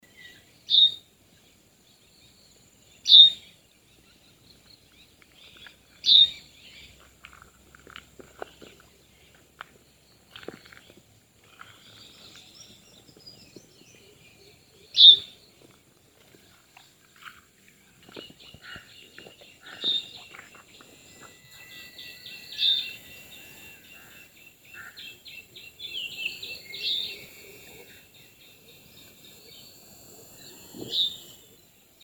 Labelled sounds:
Grey-headed Bulbul (Brachypodius priocephalus)
- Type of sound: call
- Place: Cotarli, Sanguem, South Goa, Goa, India
- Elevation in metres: 20
- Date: 2014-08-15 08:30